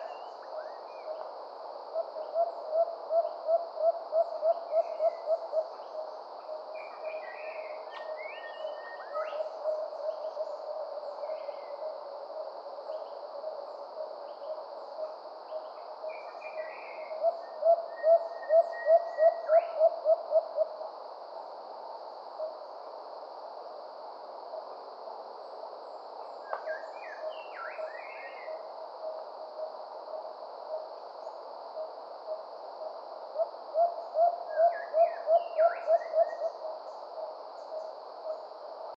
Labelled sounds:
White-eared Brown Dove (Phapitreron leucotis)
- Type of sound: song